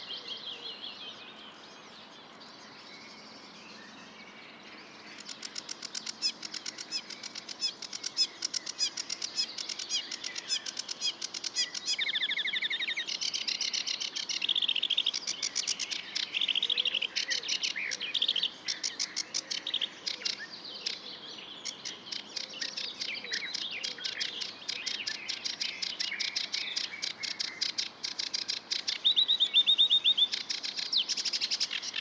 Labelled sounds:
Sedge Warbler (Acrocephalus schoenobaenus)
- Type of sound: song